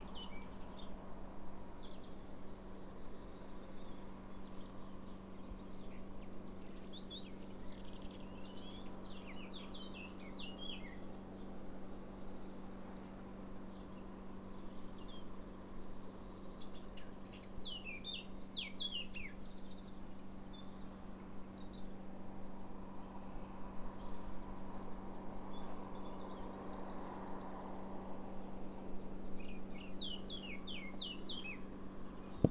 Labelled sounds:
Eurasian Blackcap (Sylvia atricapilla)
- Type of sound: song
- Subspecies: gularis
- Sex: male
- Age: adult
- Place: Aeroporto do Pico, Madalena, Açores, Portugal
- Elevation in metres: 40
- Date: 2023-04-18 11:02